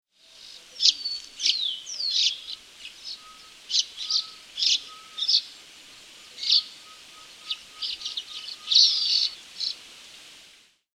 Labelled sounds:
Brown-bellied Swallow (Orochelidon murina)